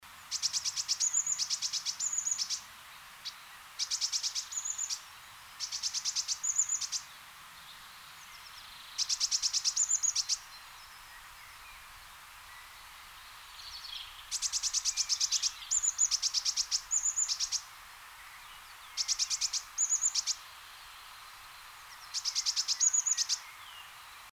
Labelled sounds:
Eurasian Blue Tit (Cyanistes caeruleus)
- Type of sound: alarm call
- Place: Haunstetter Wald, Schwaben, Bayern, Germany
- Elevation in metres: 500
- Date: 2017-04-11 20:00